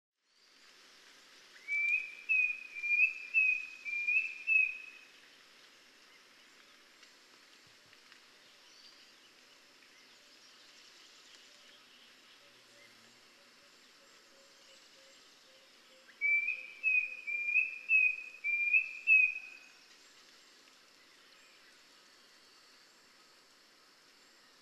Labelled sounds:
Klaas's Cuckoo (Chrysococcyx klaas)
- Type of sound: song
- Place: Kabompo gorge, North-Western province, Zambia
- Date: 2019-09-17 07:30